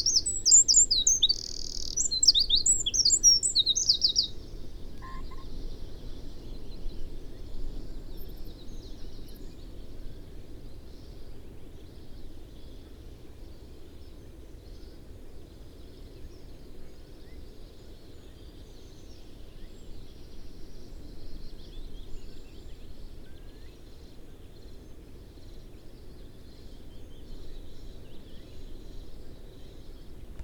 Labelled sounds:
Eurasian Wren (Troglodytes troglodytes)
- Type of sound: song